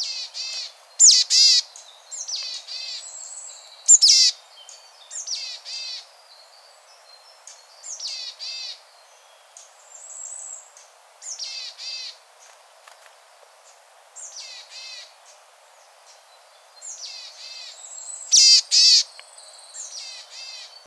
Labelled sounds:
Boreal Chickadee (Poecile hudsonicus)
- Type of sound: call